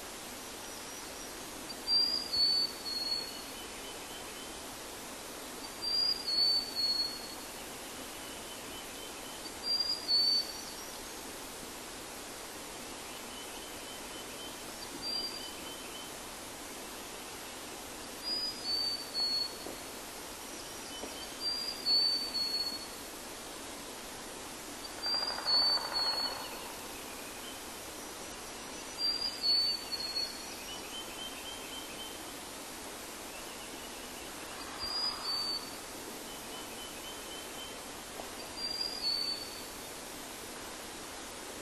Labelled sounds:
Mountain Chickadee (Poecile gambeli)
- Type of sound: song